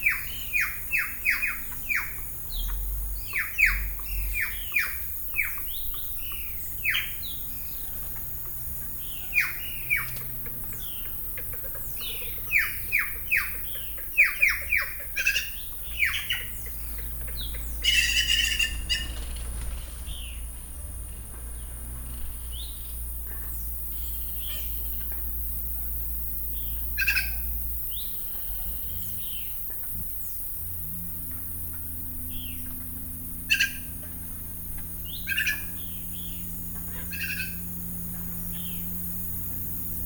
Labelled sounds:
Black-chested Jay (Cyanocorax affinis)
- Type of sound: song